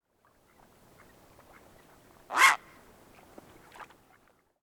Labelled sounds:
Grey Heron (Ardea cinerea)
- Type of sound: call
- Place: Gmina Krzywiń (near Krzywiń), Powiat kościański, Wielkopolskie, Poland
- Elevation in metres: 70
- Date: 2021-08-12 04:36